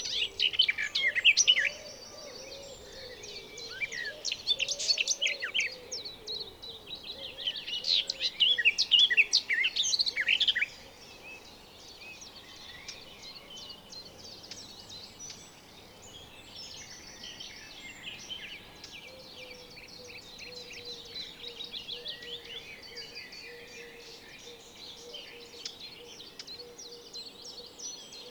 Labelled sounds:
Garden Warbler (Sylvia borin)